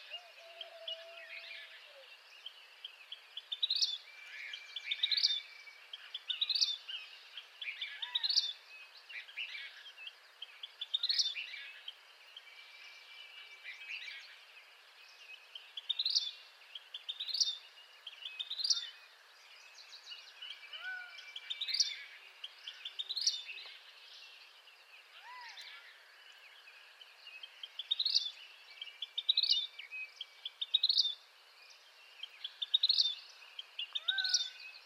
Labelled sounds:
Vermilion Flycatcher (Pyrocephalus obscurus)
- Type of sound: dawn song